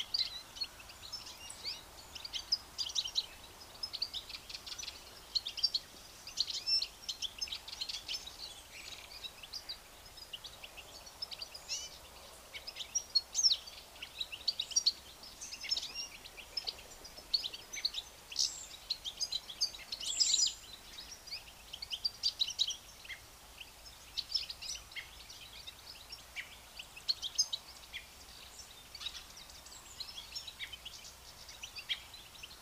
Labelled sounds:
Redwing (Turdus iliacus)